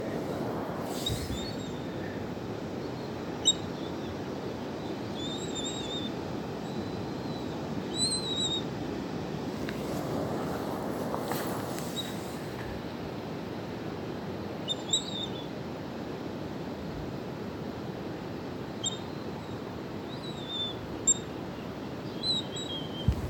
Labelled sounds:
Beach Stone-curlew (Esacus magnirostris)
- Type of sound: alarm call
- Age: adult
- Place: Lee Point, Darwin Municipality, Northern Territory, Australia
- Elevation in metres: 10
- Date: 2023-02-12 11:03
- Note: single bird responding to presence of recordist, appearing agitated with much tail wagging